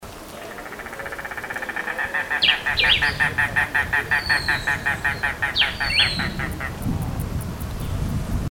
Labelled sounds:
Mangrove Cuckoo (Coccyzus minor)
- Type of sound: song
- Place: Laguna Cartagena, Puerto Rico
- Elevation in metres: 10
- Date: 2009-03-31 09:35
- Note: Natural song from a bird in deciduous woodland near marsh, unseen